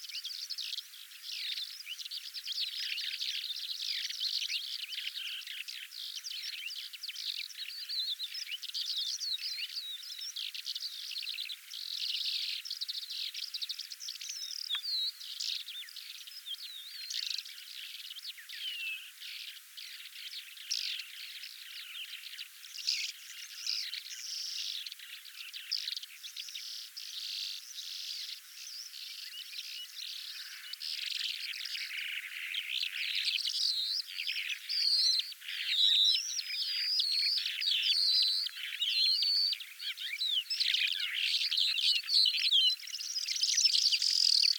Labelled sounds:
Calandra Lark (Melanocorypha calandra)